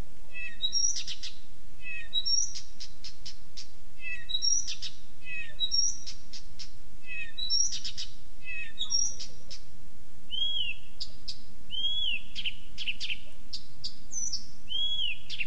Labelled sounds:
Blyth's Reed Warbler (Acrocephalus dumetorum)
- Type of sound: song